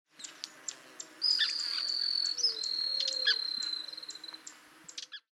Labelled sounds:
Plain Inezia (Inezia inornata)
- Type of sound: call
- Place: 20 km west of Taco Pozo, Salta, Argentina
- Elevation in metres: 20
- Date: 2013-10-23 17:00